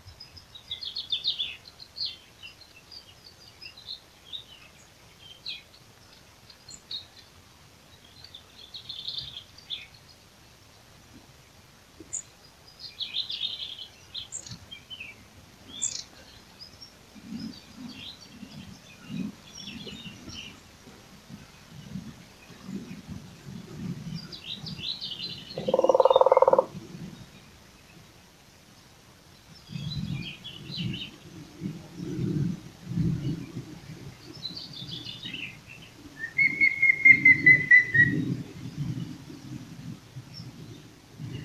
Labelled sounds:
Grey-headed Woodpecker (Picus canus)